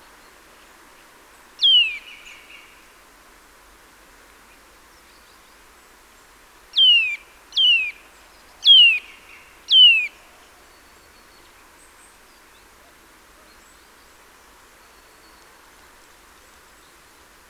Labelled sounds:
Eurasian Nuthatch (Sitta europaea)
- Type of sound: song